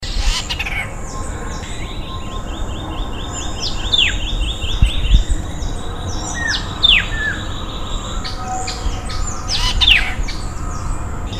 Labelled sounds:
Squirrel Cuckoo (Piaya cayana)
- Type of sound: song
- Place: Parque Nacional Natural Macuira, Colombia
- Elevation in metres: 500
- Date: 2005-07-05 08:00